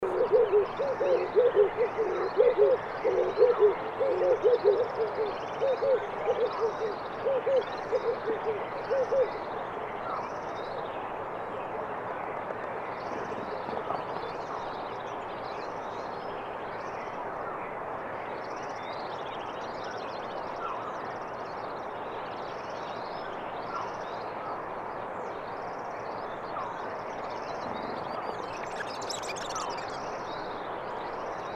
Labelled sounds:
Red-eyed Dove (Streptopelia semitorquata)
- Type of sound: song
- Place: Kirinyaga County, Kenya
- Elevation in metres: 2100
- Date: 2018-11-14 06:30